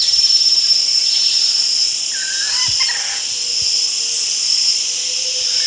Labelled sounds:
Squirrel Cuckoo (Piaya cayana)
- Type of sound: call
- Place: Cumboto area, Aragua, Venezuela
- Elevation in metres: 200
- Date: 1993-05-09
- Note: ID certainty 100%. (Archiv. tape 4 side A track 14 seq. A)